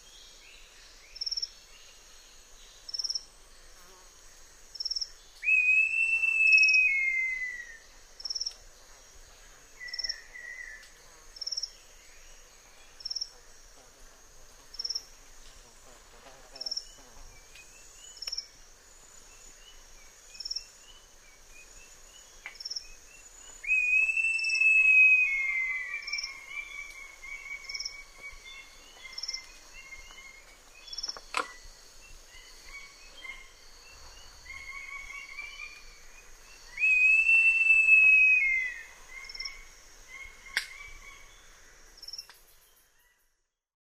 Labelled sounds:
Long-tailed Hawk (Urotriorchis macrourus)
- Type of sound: call